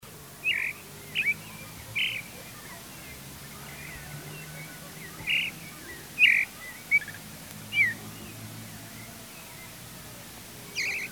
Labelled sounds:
Creamy-bellied Thrush (Turdus amaurochalinus)
- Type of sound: song
- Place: Salta: Vaqueros at Río Los Yacones, Argentina
- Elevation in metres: 1300
- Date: 2015-10-27 06:10